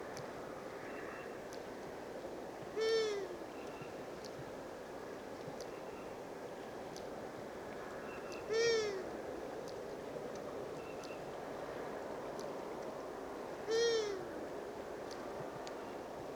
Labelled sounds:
Long-eared Owl (Asio otus)
- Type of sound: song
- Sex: female
- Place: Villepreux, Yvelines, Île-de-France, France
- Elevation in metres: 80
- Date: 2020-04-01 02:30